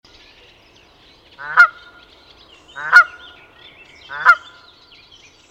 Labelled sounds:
Canada Goose (Branta canadensis)
- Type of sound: alarm call
- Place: Geel, Antwerpen, Vlaanderen, Belgium
- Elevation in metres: 20
- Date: 2020-05-02 21:05